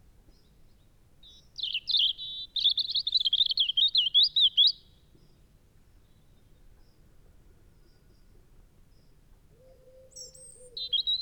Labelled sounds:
European Robin (Erithacus rubecula)
- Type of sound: song